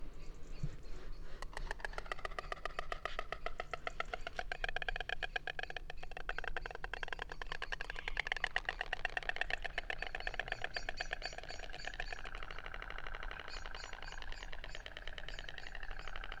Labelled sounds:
White Stork (Ciconia ciconia)
- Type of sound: bill clapping
- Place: Tierras de Cantalejo y Santa María la Real de Nieva (near Ortigosa de Pestaño), Segovia, Castilla y León, Spain
- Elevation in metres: 850
- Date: 2022-02-20 19:30
- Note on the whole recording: Several birds arriving at sunset to the breeding colony in a building